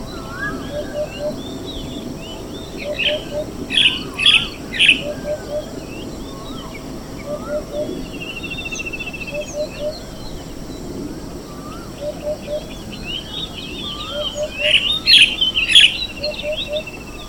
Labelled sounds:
Eurasian Hoopoe (Upupa epops)
- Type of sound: call
- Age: adult
- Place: Lam Toiting (near Bangkok), Nong Chok, Bangkok, Thailand
- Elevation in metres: 0
- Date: 2024-01-08 07:30